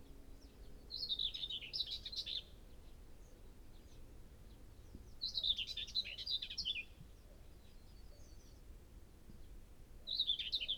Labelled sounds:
Common Whitethroat (Curruca communis)
- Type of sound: song